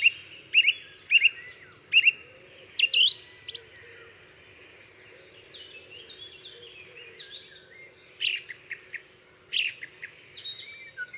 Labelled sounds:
Song Thrush (Turdus philomelos)
- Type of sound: song